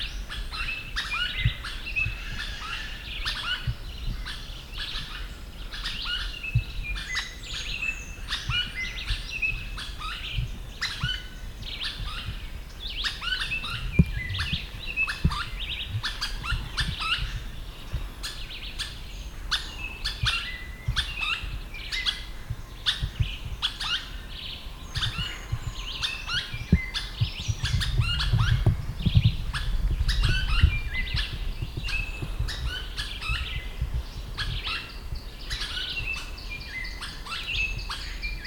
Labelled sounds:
White-eyed Foliage-gleaner (Automolus leucophthalmus)
- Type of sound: call